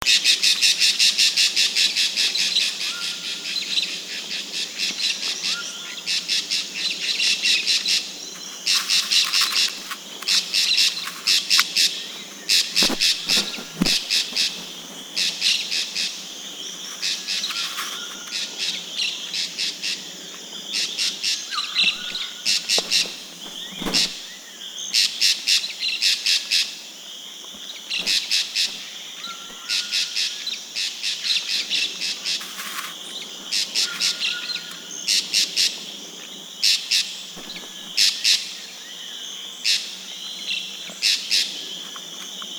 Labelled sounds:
Golden-winged Parakeet (Brotogeris chrysoptera)
- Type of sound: song
- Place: Cujubim, Rondônia, Brazil
- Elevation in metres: 110
- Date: 2014-11-12 06:00